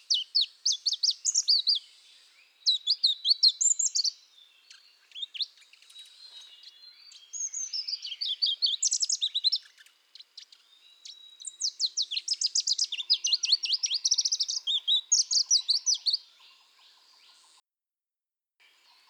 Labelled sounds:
Pallas's Leaf Warbler (Phylloscopus proregulus)
- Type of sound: subsong